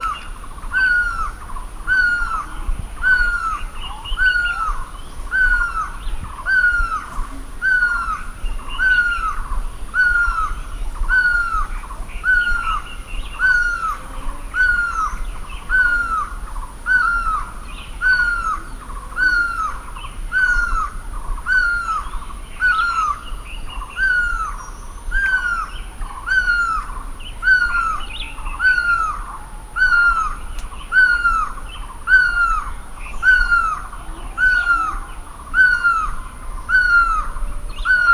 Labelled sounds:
Great Barbet (Psilopogon virens)
- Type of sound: song
- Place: Phanoenthung, Kaengkrachan NP, Thailand
- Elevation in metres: 900
- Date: 2015-02-06 08:00